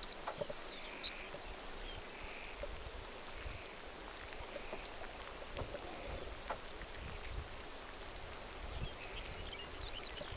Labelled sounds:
Savannah Sparrow (Passerculus sandwichensis)
- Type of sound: song